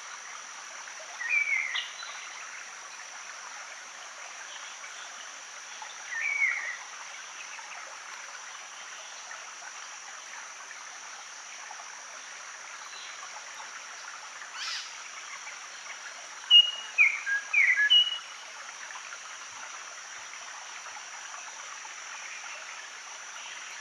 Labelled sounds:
Philippine Bulbul (Hypsipetes philippinus)
- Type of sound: song